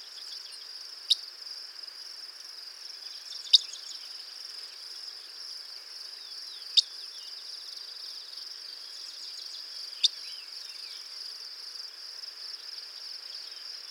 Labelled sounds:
Dickcissel (Spiza americana)